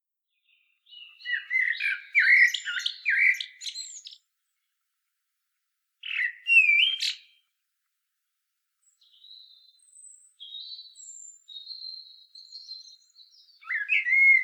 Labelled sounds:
Common Blackbird (Turdus merula)
- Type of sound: song
- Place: Essen-Werden, Ruhrgebiet, Nordrhein-Westfalen, Germany
- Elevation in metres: 90
- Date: 2016-04-01 05:12